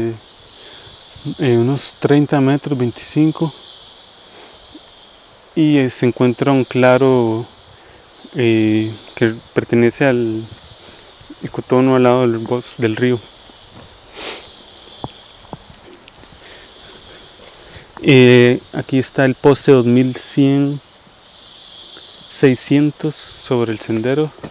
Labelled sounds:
Long-billed Hermit (Phaethornis longirostris)
- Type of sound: song